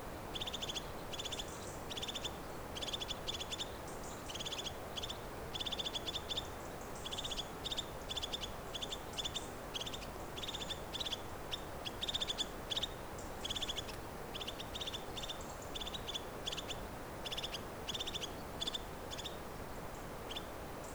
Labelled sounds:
European Crested Tit (Lophophanes cristatus)
- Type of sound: alarm call